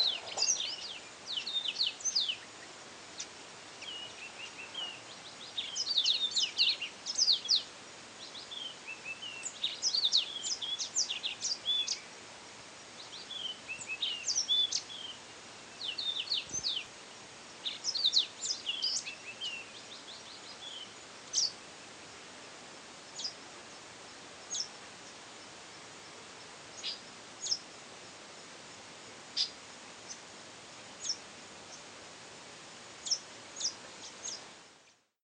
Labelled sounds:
Yellow-fronted Canary (Crithagra mozambica)